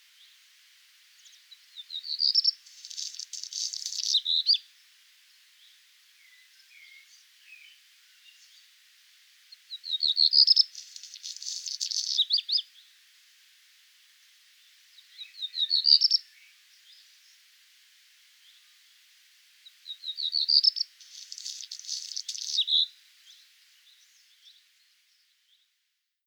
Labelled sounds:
Black Redstart (Phoenicurus ochruros)
- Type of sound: song